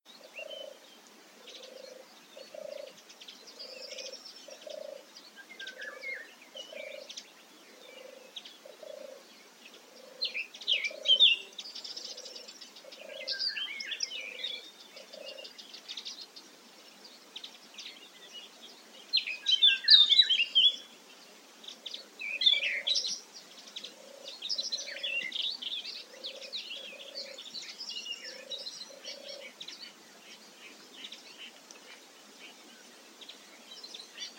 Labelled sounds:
European Turtle Dove (Streptopelia turtur)
- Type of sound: song
- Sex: male
- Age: adult
- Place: Lapovci, Općina Trnava, Osječko-baranjska županija, Croatia
- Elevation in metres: 140
- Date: 2021-05-08 09:30
- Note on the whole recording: HPF 200Hz; habitat: vineyard with overgrown parts, hedges and small trees